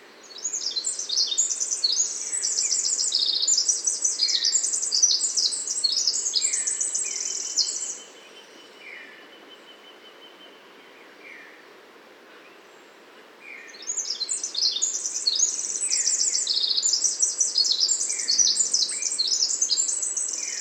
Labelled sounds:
Pacific Wren (Troglodytes pacificus)
- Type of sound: song